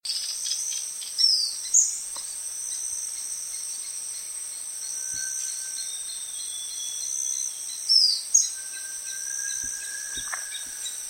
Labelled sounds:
Ruddy-tailed Flycatcher (Terenotriccus erythrurus)
- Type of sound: song
- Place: Kourou, piste de la Montagne Plomb, French Guiana
- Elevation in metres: 10
- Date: 2018-10-14 10:30